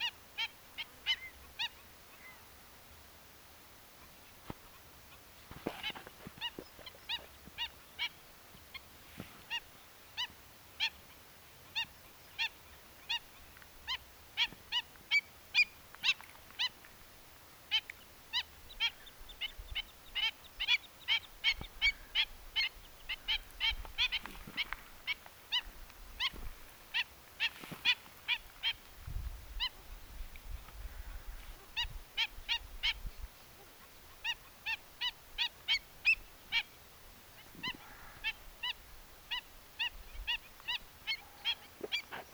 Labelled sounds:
Black-winged Stilt (Himantopus himantopus)
- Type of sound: call